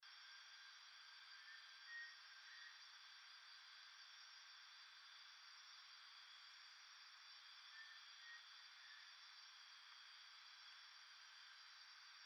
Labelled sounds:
Pheasant Cuckoo (Dromococcyx phasianellus)
- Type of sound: song
- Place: Paval, Chiapas, Mexico
- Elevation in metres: 500
- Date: 2015-03-29 01:51